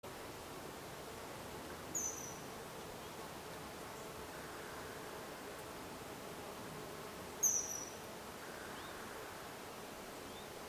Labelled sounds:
Common Kingfisher (Alcedo atthis)
- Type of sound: flight call
- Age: adult
- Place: Siyava, Poretskiy Rayon, Chuvashia Republic, Russian Federation
- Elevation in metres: 80
- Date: 2023-07-09 05:00